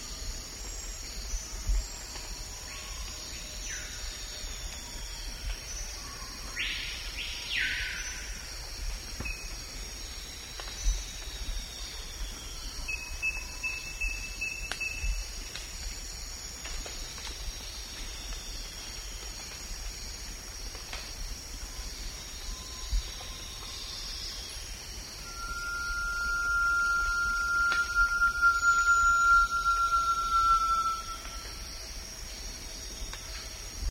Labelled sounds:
Brazilian Tinamou (Crypturellus strigulosus)
- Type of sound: song